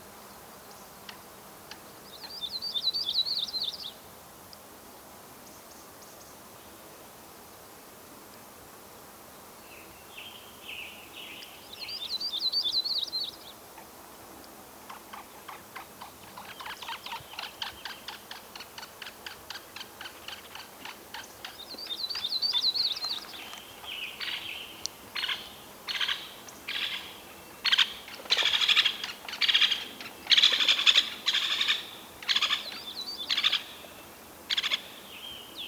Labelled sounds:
White-headed Woodpecker (Leuconotopicus albolarvatus)
- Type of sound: call, drumming, flight call
- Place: Ellis Rd, Amador County, California, United States
- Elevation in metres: 1900
- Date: 2022-05-19 08:39
- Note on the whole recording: one drummed, pair flew off together, one returned